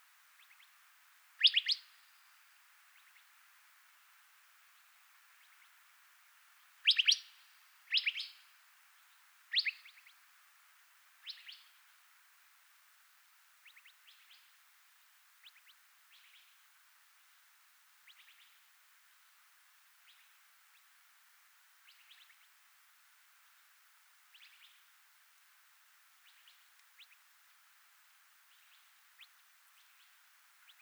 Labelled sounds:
Curve-billed Thrasher (Toxostoma curvirostre)